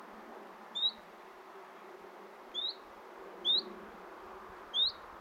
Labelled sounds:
Common Chiffchaff (Phylloscopus collybita)
- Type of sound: call
- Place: Vallensbæk Strand, Ishøj Municipality, Capital Region of Denmark, Denmark
- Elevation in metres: 0
- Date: 2019-04-12 12:00
- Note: Edited using high-pass filter (2000 Hz)